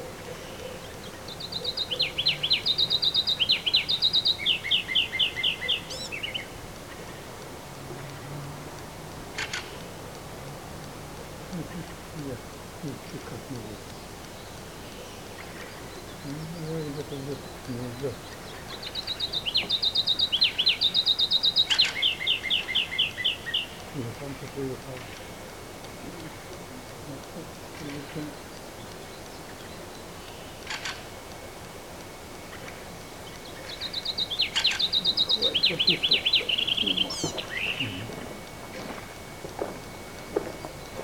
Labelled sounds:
Taiga Flycatcher (Ficedula albicilla)
- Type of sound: song